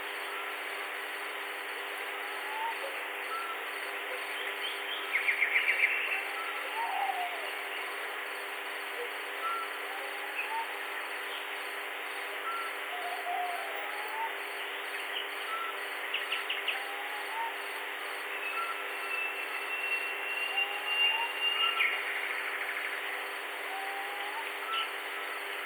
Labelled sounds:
Tawny Owl (Strix aluco)
- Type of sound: song